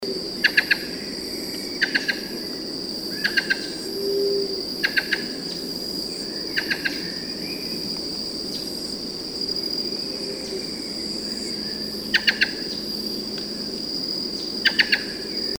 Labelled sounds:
Plush-crested Jay (Cyanocorax chrysops)
- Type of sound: call
- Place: Iguazu National Park, Misiones, Brazil
- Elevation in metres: 220
- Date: 2002-11-19 07:40
- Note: Humid forest - Yacaratia trail